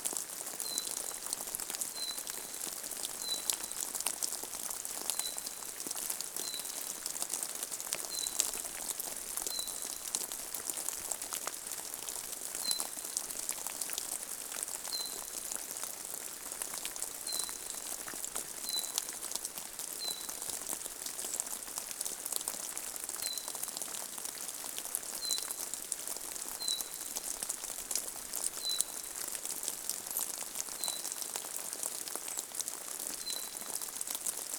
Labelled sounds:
Common Chaffinch (Fringilla coelebs)
- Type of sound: call